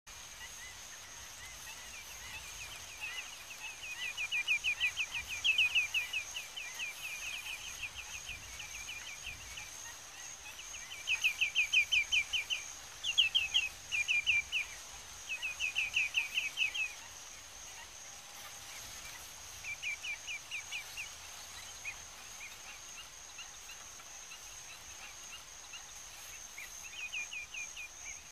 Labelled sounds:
Common Greenshank (Tringa nebularia)
- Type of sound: flight call
- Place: brazo del este, sevilla, andalucía, Spain
- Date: 2016-03-29